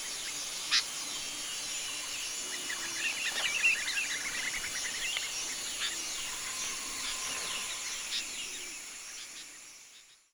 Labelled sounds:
Sooty-headed Bulbul (Pycnonotus aurigaster)